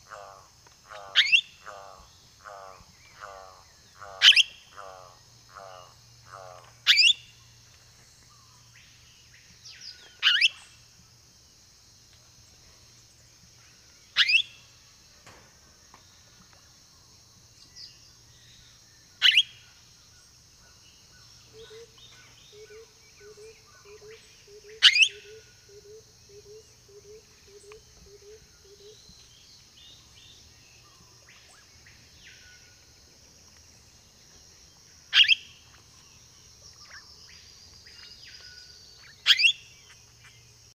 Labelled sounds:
Orange-cheeked Parrot (Pyrilia barrabandi)
- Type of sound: call